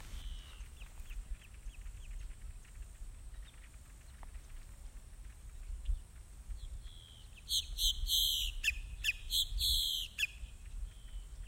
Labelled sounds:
Boat-tailed Grackle (Quiscalus major)
- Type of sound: call
- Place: Harns Marsh, Lee County, Florida, United States
- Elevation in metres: 10
- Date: 2018-12-29 16:00